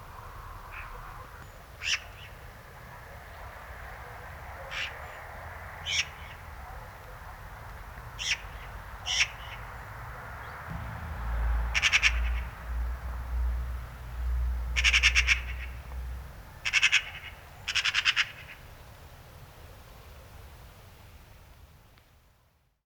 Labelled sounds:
Eurasian Magpie (Pica pica)
- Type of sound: call